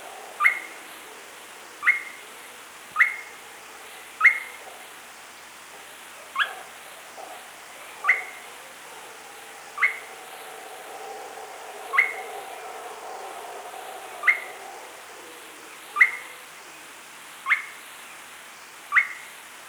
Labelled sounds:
Short-tailed Antthrush (Chamaeza campanisona)
- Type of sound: call